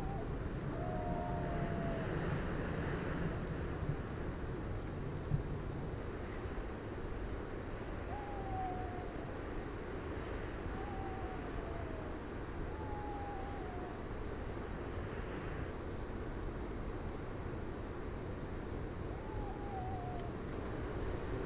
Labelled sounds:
Zino's Petrel (Pterodroma madeira)